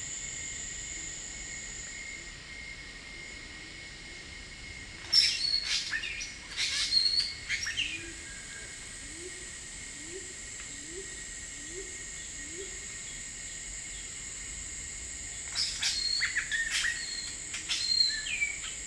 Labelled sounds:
Tooth-billed Bowerbird (Scenopoeetes dentirostris)